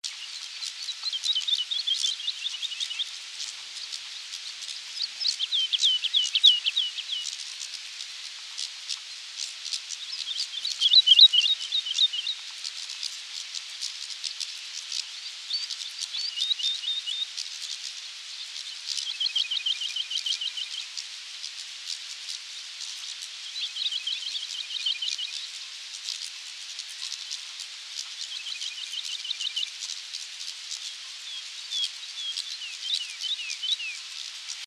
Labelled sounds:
Woodlark (Lullula arborea)
- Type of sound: song
- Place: Brac, Postira env., Croatia
- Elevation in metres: 140
- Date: 2019-06-22 07:25